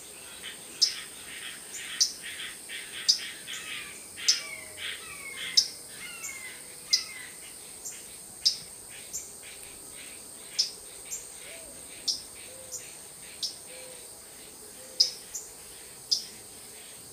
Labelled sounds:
Louisiana Waterthrush (Parkesia motacilla)
- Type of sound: call